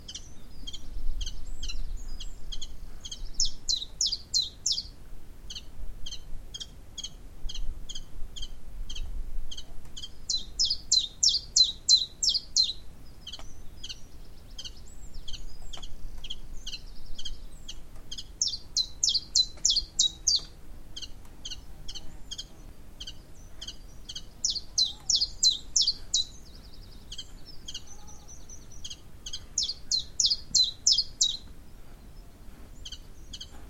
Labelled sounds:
Common Chiffchaff (Phylloscopus collybita)
- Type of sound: song
- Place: Inishbofin harbour, Galway, Galway, Ireland
- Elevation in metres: 10
- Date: 2014-04-19 12:00
- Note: During April 2014 this male Chiffchaff took up residence in a garden on Inishbofin, Co. Galway, Ireland. The species does not breed on Inishbofin but this individual remained right through the breeding season. On the recording the bird was somewhat agitated as a cat was nearby. Perhaps this explains why it interjected short series of what I term 'chitters' (phonetically, 'chit-it .. chit-it' and reminiscent of Linnet) between each verse of its classic song phrases. Most singing Chiffchaffs, provided they are not so high in canopy that the lower volume 'chitters' are not audible, include some chittering between verses. Sometimes the chittering comes at the end of a long sequence of song [XC196848] rather than being regularly interjected as in this recording. Some singers scarcely bother to include chittering at all